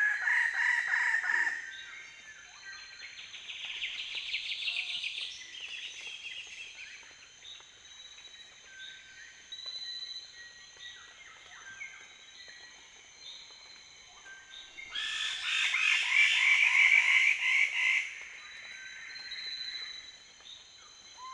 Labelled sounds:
Standardwing (Semioptera wallacii)
- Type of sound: song